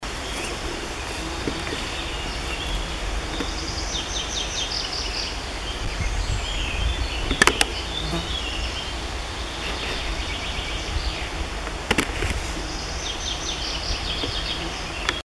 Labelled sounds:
Tree Pipit (Anthus trivialis)
- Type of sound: song
- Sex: male
- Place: Gmina Radomyśl Wielki (near Dąbrówka Wisłocka), Mielec County, Podkarpackie Voivodeship, Poland
- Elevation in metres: 200
- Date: 2014-05-24 10:30